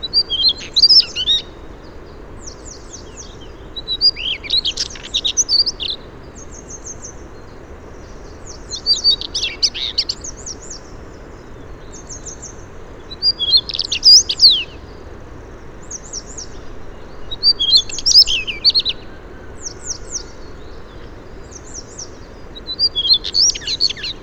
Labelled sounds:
Daurian Redstart (Phoenicurus auroreus)
- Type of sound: song